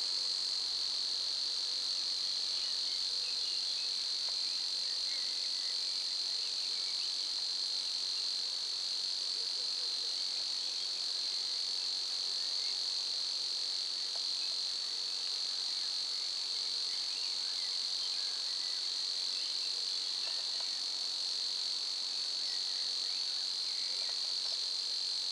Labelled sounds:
Savi's Warbler (Locustella luscinioides)